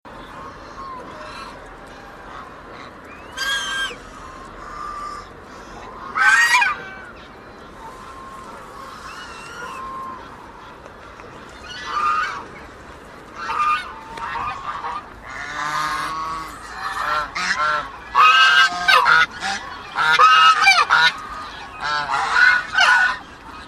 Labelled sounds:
Swan Goose (Anser cygnoides)
- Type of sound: call
- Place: Neckarwiese, Heidelberg, Baden-Württemberg, Germany
- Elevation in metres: 110
- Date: 2019-02-21 15:59